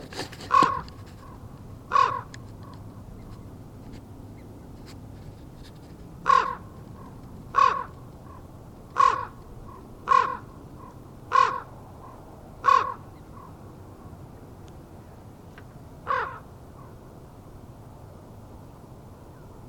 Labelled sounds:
Northern Raven (Corvus corax)
- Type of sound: call
- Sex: male
- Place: Loveland, Larimer County, Colorado, United States
- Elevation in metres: 1600
- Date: 2016-01-01 14:05
- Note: Recording amplified 2x. Habitat was an industrial park in open grassland